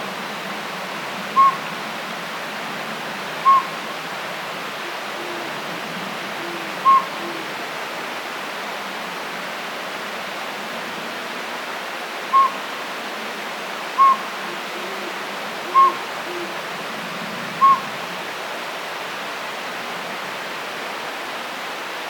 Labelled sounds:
Northern Pygmy Owl (Glaucidium californicum)